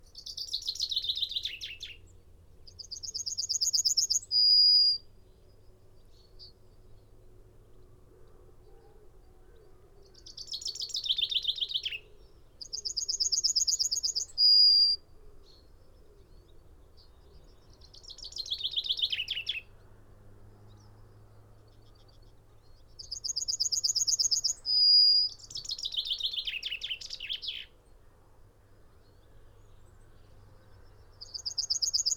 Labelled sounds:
Yellowhammer (Emberiza citrinella)
- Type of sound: song
- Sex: male
- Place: Ryedale District (near West Lutton), North Yorkshire, England, United Kingdom
- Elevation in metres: 90
- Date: 2015-03-16 07:31
- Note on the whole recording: Yellowhammer song soundscape ... not filtered ... parabolic